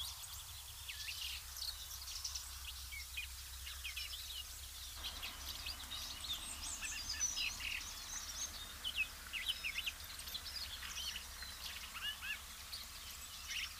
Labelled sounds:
Song Thrush (Turdus philomelos)
- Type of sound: subsong